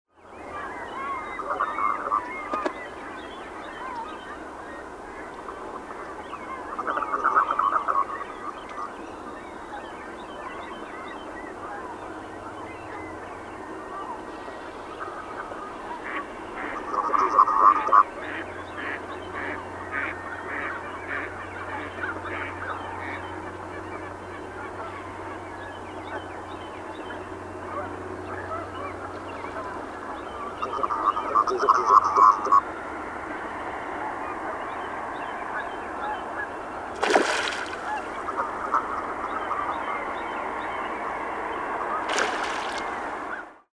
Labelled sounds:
Common Merganser (Mergus merganser)
- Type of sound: call
- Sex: male
- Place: Upper Hanover (near Pennsburg), Montgomery, Pennsylvania, United States
- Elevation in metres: 90
- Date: 2014-03-29 07:07
- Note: in all the recordings there were several males associating with one or two females